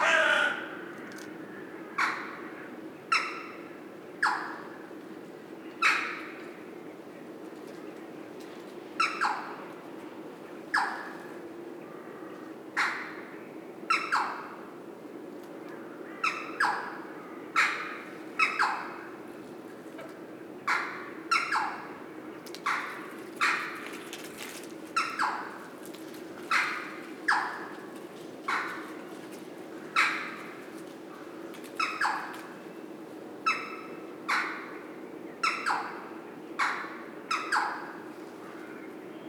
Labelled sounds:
Western Jackdaw (Coloeus monedula)
- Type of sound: call